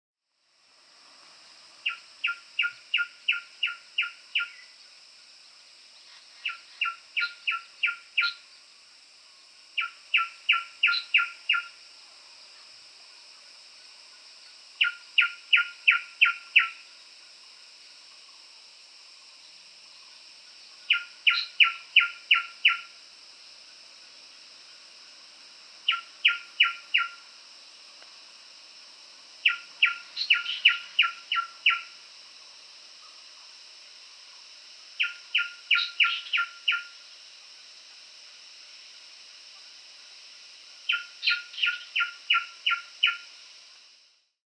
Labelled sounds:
Pin-striped Tit-Babbler (Mixornis gularis)
- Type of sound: song
- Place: Base of new road to Fraser's Hill. The Gap, Pahang, Malaysia
- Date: 2014-05-28 09:45